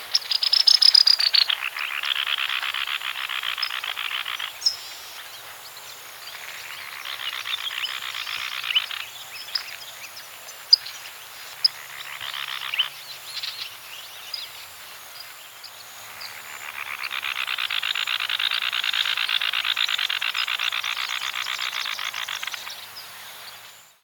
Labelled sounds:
Black-fronted Dotterel (Elseyornis melanops)
- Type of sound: call
- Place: Freemans Reach, Hawkesbury City Council, New South Wales, Australia
- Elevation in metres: 10
- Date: 2017-12-16 07:30